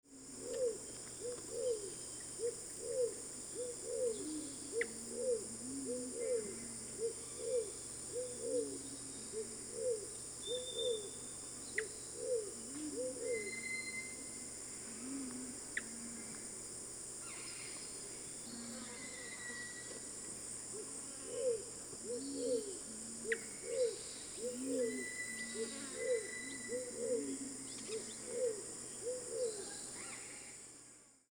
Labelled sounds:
Claret-breasted Fruit Dove (Ptilinopus viridis)
- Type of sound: song
- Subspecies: pectoralis
- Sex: male
- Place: Waigeo, Raja Ampat Islands, West Papua, Indonesia
- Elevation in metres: 750
- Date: 2014-12-28 17:23